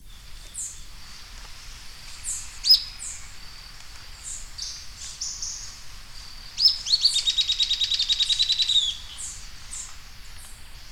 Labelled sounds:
Grey Elaenia (Myiopagis caniceps)
- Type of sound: song
- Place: Ubatuba - Folha Seca road, Sao Paulo, Brazil
- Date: 2004-07-22 16:00
- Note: ID certainty 100%. (Archiv. tape 321 side A track 2 seq. A)